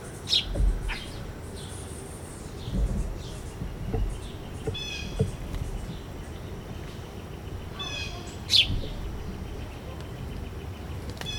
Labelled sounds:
House Sparrow (Passer domesticus)